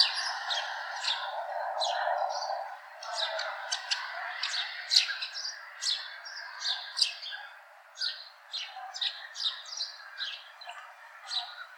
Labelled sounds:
Eurasian Tree Sparrow (Passer montanus)
- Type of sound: song